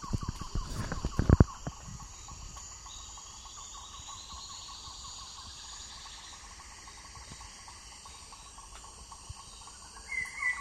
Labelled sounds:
Cocha Antshrike (Thamnophilus praecox)
- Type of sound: song